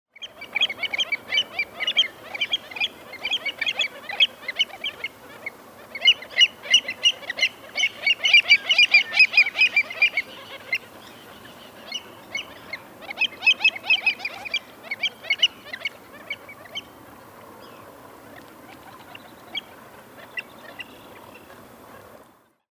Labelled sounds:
American Avocet (Recurvirostra americana)
- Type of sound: call, flight call
- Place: Cheyenne Bottoms, Barton County, Kansas, United States
- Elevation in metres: 550
- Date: 2015-05-24 14:14
- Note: 1/2 dozen mostly in flight